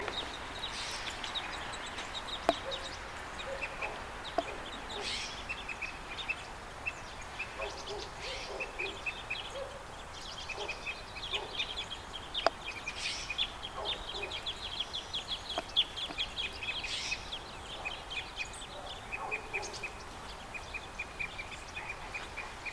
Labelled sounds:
Red Crossbill (Loxia curvirostra)
- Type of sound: flight call
- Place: Pearblossom Park, Los Angeles County, California, United States
- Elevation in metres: 950
- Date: 2013-01-26 11:35
- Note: Most of the red crossbills are type 2s, but there's also at least one type 3 calling. Background species: western scrub jay and mountain chickadee. Oddly, the name of the jay in the Xeno-canto database is wrong